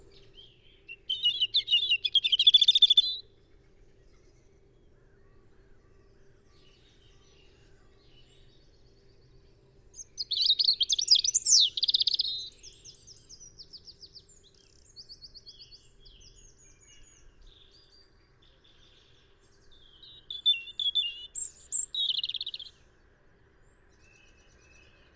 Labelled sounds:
European Robin (Erithacus rubecula)
- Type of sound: song
- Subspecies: melophilus
- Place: Ryedale District (near Helperthorpe), North Yorkshire, England, United Kingdom
- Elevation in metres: 80
- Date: 2019-02-28 06:21